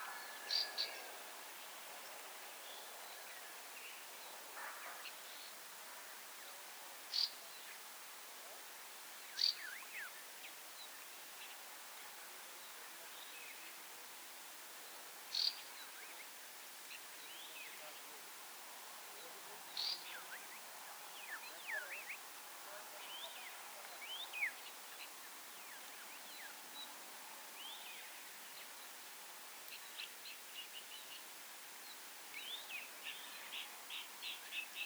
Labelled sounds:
Graceful Prinia (Prinia gracilis)
- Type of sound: call